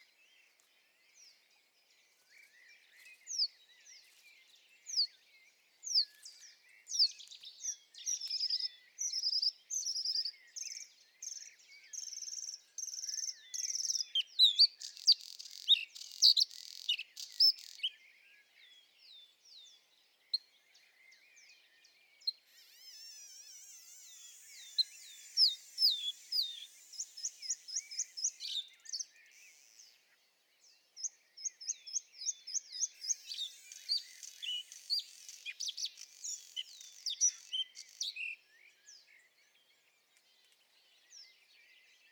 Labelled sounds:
Bluethroat (Luscinia svecica)
- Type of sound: song